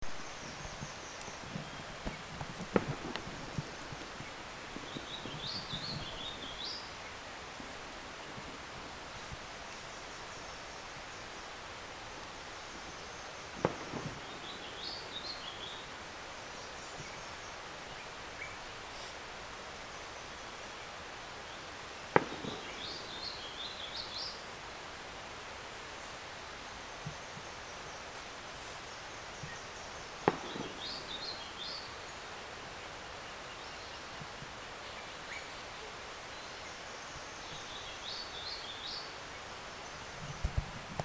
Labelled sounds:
Brown-capped Vireo (Vireo leucophrys)
- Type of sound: song
- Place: Reserva La Romera, Sabaneta, Antioquia, Colombia
- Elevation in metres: 1900
- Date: 2014-02-23 08:21